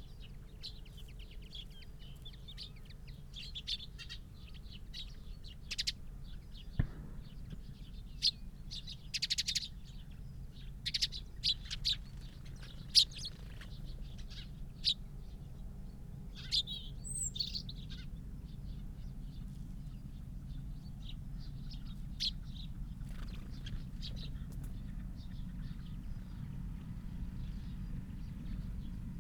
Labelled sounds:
Eurasian Tree Sparrow (Passer montanus)
- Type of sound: call